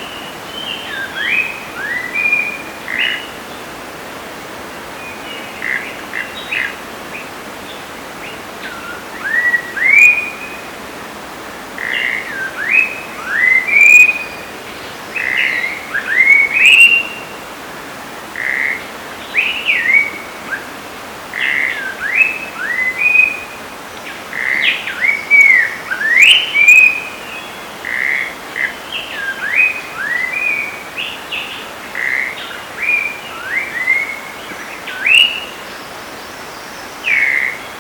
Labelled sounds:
Orange Ground Thrush (Geokichla gurneyi)
- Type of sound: song
- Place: Ndundulu, Udzungwa Mts, Iringa Region, Tanzania
- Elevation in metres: 1720
- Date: 1991-08-05 06:40